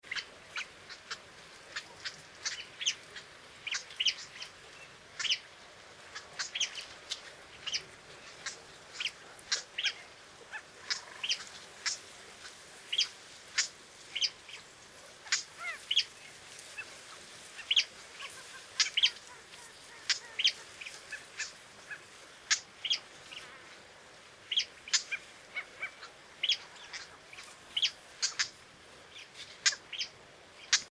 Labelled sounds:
Many-colored Rush Tyrant (Tachuris rubrigastra)
- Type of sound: call
- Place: Estero Lampa, Chile
- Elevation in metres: 480
- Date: 2014-03-09 15:00
- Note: calls such as the one at 0:05, mixed with calls from wren-like rushbird (e.g. at 0:15)